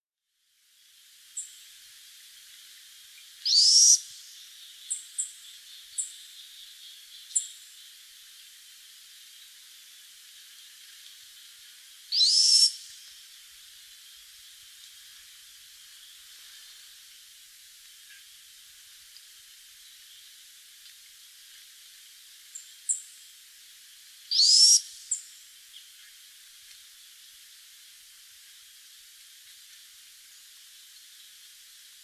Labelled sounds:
White-banded Tyrannulet (Mecocerculus stictopterus)
- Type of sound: call
- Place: Carpish Tunnel, Huánuco, Peru
- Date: 2008-07-30 11:00
- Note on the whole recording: ID certainty 100%. (Archiv. tape 533 side A track 204 seq. A)